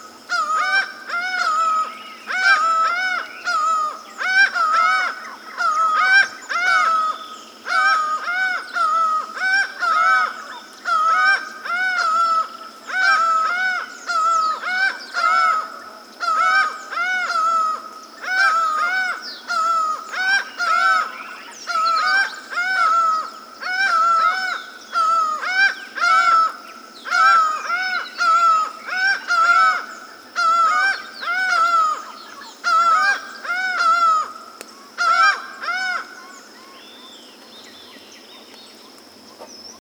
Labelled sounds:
Laughing Falcon (Herpetotheres cachinnans)